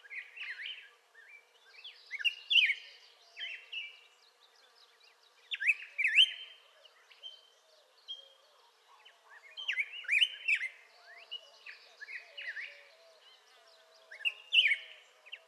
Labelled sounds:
Yellow Grosbeak (Pheucticus chrysopeplus)